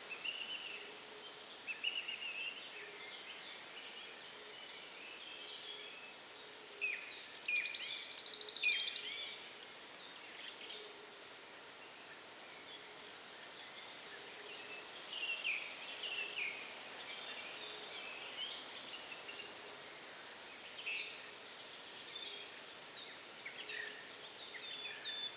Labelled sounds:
Wood Warbler (Phylloscopus sibilatrix)
- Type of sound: song